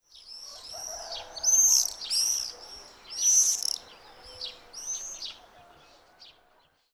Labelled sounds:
Common Swift (Apus apus)
- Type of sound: flight call
- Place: Ribeira de Pena e Santo Aleixo de Além-Tâmega (near Ribeira de Pena), Ribeira de Pena, Vila Real, Portugal
- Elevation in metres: 460
- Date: 2023-07-20 7:10
- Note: Near the colony (in a residential house)